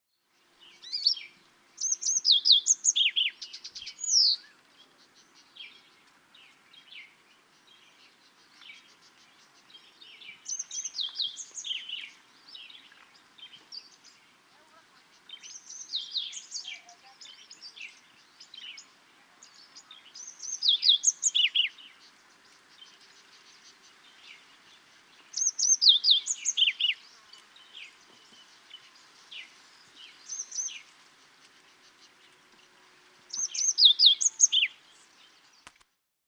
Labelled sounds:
Streaky Seedeater (Crithagra striolata)